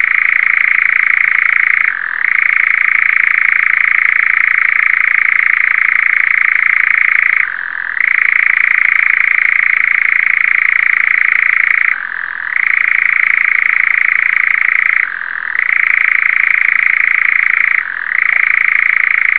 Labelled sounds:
European Nightjar (Caprimulgus europaeus)
- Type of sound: song